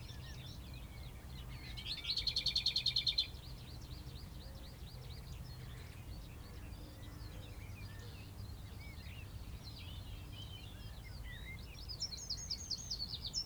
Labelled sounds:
Lesser Whitethroat (Curruca curruca)
- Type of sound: song
- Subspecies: curruca
- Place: Ryedale District (near Helperthorpe), North Yorkshire, England, United Kingdom
- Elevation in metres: 80
- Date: 2024-05-03 05:10